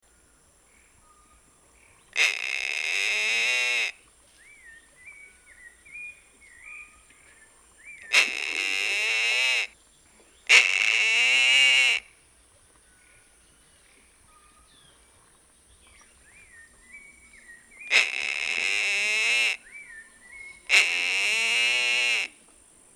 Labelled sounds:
Black-collared Hawk (Busarellus nigricollis)
- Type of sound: call
- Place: Fazenda Santa Tereza, Rio Pixaim, Mato Grosso, Brazil
- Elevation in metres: 110
- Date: 2012-10-13 16:00
- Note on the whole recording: natural vocalization; calls from an adult bird along the edge of a river lined in gallery forest